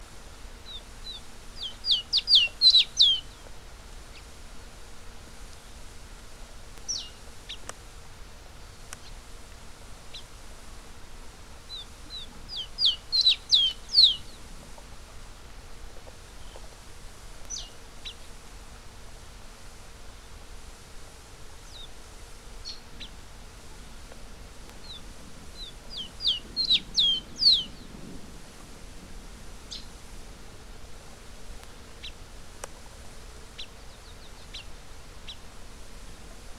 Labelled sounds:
Ruddy-breasted Seedeater (Sporophila minuta)
- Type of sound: song
- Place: Gran Sabana northern side, Bolivar, Venezuela
- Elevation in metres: 1100
- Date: 2002-07-29 10:00
- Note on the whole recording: ID certainty 100%. (Archiv. tape 155 side B track 27 seq. A)